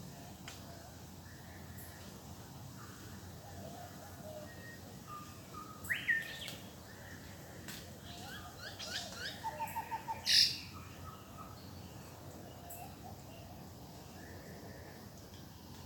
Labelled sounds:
Arafura Shrikethrush (Colluricincla megarhyncha)
- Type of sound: song